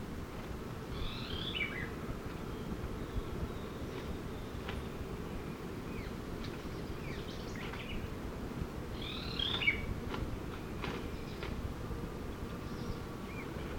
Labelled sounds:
Speckle-breasted Wren (Pheugopedius sclateri)
- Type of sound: call